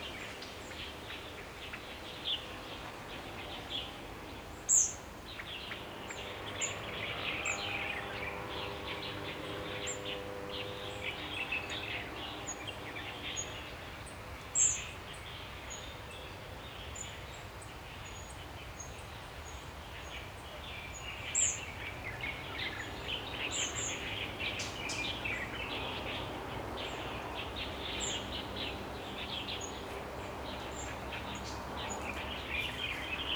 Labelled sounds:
Olive-backed Pipit (Anthus hodgsoni)